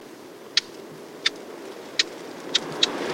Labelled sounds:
Western Subalpine Warbler (Curruca iberiae)
- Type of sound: call
- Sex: female
- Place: Eyguières, Bouches-du-Rhone, Provence-Alpes-Côte d'Azur, France
- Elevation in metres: 240
- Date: 2010-05-08 09:00